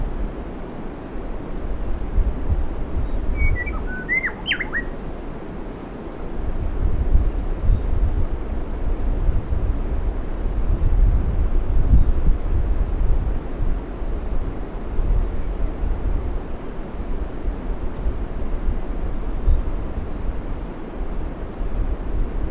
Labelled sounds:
Whiskered Wren (Pheugopedius mystacalis)
- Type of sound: song
- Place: Villamaría, Caldas, Colombia
- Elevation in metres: 1900
- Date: 2020-12-04 10:21